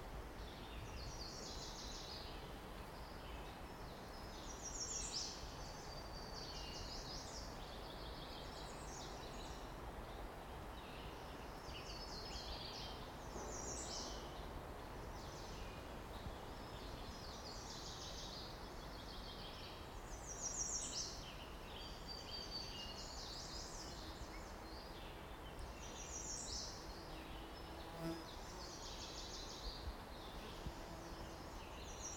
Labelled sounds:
American Redstart (Setophaga ruticilla)